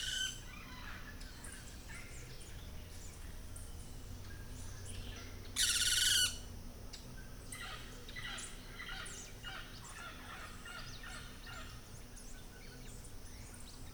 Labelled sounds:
Boat-billed Flycatcher (Megarynchus pitangua)
- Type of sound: song